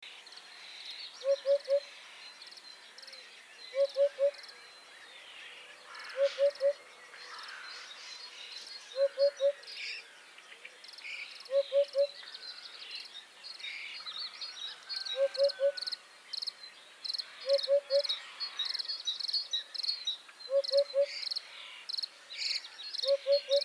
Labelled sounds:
Eurasian Hoopoe (Upupa epops)
- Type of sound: call, song
- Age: adult
- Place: Betzental (near Ihringen), Breisgau-Hochschwarzwald, Freiburg, Baden-Württemberg, Germany
- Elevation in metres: 240
- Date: 2020-05-20 05:44
- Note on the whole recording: two Hoopoes(one in the backgrond) in a vine-and fruityard near an old vineyard-cabin prepared with a whole to fly in. One of them sits long time in a big walnut tree. Song and agressive hissing-like calls. Adult and juvenil Starlings in the cherry trees at the edge of the fruityard